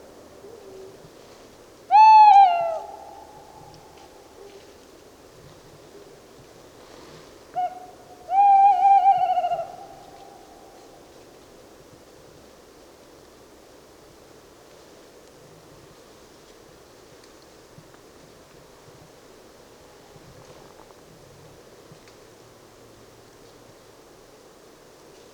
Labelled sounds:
Tawny Owl (Strix aluco)
- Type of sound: song
- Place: La Tour-du-Meix, Jura, Bourgogne-Franche-Comté, France
- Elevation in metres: 550
- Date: 2021-02-26 00:00